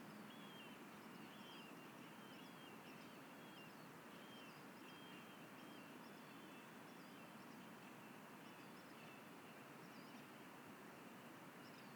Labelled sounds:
Marbled Murrelet (Brachyramphus marmoratus)